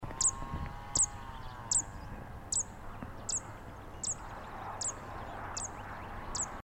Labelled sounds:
Zitting Cisticola (Cisticola juncidis)
- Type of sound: song
- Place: Albatàrrec, Lleida, Catalonia, Spain
- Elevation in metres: 150
- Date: 2009-05-03 12:30